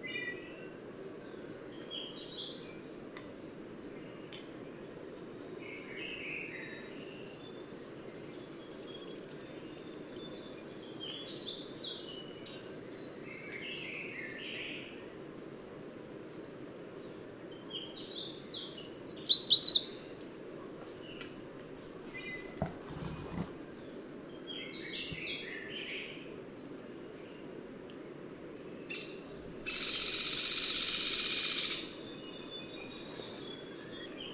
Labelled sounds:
Hairy Woodpecker (Leuconotopicus villosus)
- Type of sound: call